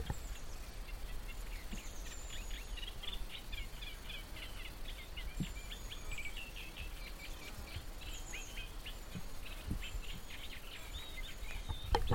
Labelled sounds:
Eurasian Reed Warbler (Acrocephalus scirpaceus)
- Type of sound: song
- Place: Lurcy-Lévis, Allier, Auvergne-Rhône-Alpes, France
- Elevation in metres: 220
- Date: 2015-06-29 15:00